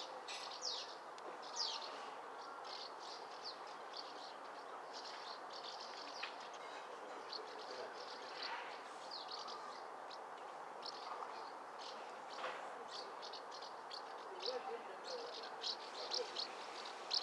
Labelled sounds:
Common House Martin (Delichon urbicum)
- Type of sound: flight call